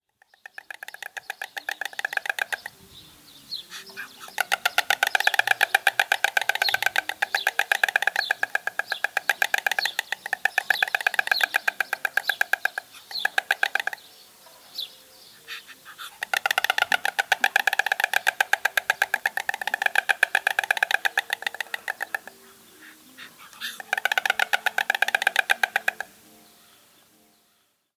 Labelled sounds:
White Stork (Ciconia ciconia)
- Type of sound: bill clapping
- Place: dehesa de abajo, puebla del río, sevilla, andalucía, Spain
- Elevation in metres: 10
- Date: 2019-04-25 12:00